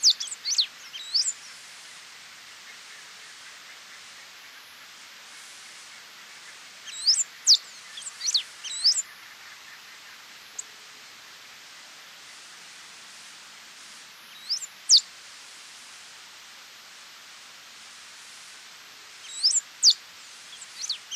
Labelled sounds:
Pampa Finch (Embernagra platensis)